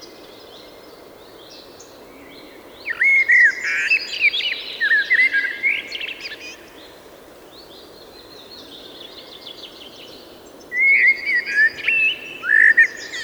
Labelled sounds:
Common Blackbird (Turdus merula)
- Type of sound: song